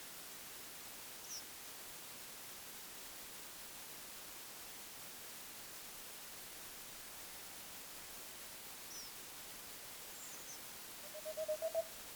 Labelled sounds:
Boreal Owl (Aegolius funereus)